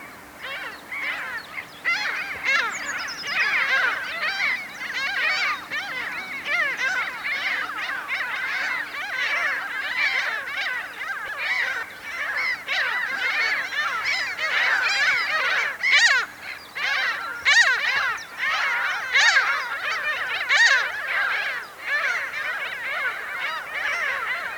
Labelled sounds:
Mediterranean Gull (Ichthyaetus melanocephalus)
- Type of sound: flight call